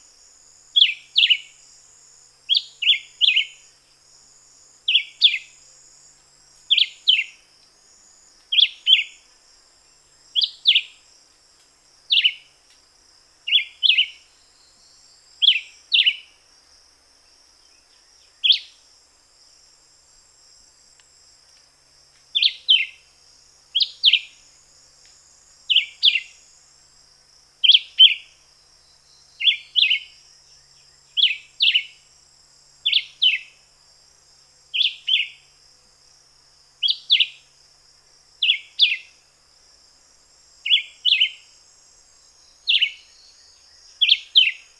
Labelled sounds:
Black-whiskered Vireo (Vireo altiloquus)
- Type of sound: song